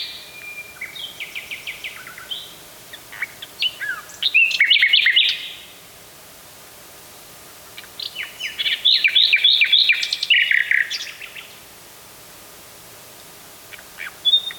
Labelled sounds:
Common Nightingale (Luscinia megarhynchos)
- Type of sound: song